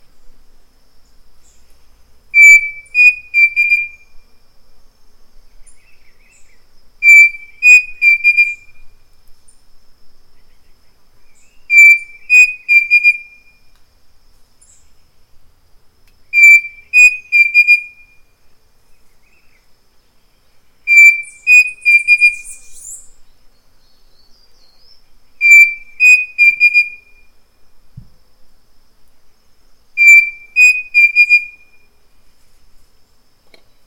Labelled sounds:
Pavonine Cuckoo (Dromococcyx pavoninus)
- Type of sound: song
- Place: Botucatu, São Paulo, Brazil
- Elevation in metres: 850
- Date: 2018-08-29 08:30